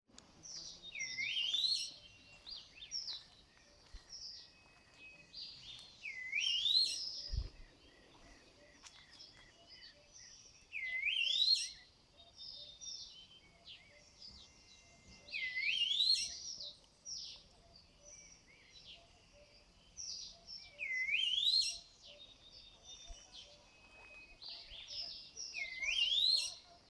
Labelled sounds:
Blue-winged Laughingthrush (Trochalopteron squamatum)
- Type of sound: call
- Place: 20th Mile, Pedong, West Bengal, India
- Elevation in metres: 1700
- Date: 2016-06-01 07:00